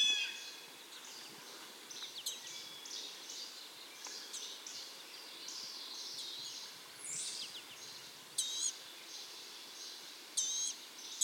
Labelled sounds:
Blue-grey Gnatcatcher (Polioptila caerulea)
- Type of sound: song